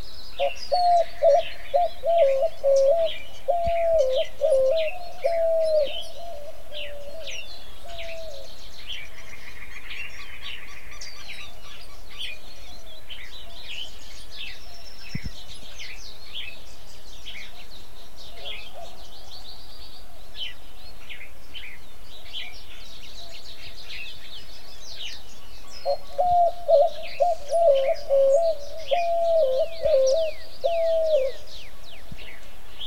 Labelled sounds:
White-winged Dove (Zenaida asiatica)
- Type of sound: song